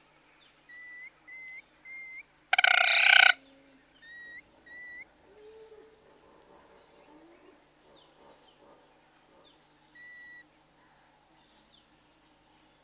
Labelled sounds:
African Broadbill (Smithornis capensis)
- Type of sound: song